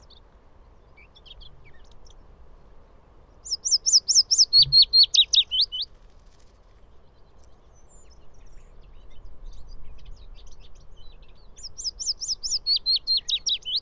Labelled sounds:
Willow Warbler (Phylloscopus trochilus)
- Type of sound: song
- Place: Derrynafinnia, County Cork, Ireland
- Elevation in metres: 10
- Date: 2021-04-24 10:00